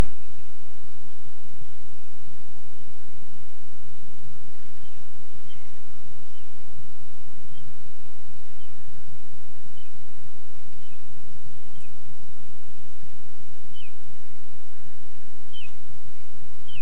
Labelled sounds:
Little Ringed Plover (Charadrius dubius)
- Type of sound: nocturnal flight call
- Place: Tacumshane, Wexford, County Wexford, Ireland
- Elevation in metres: 0
- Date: 2022-07-07 03:53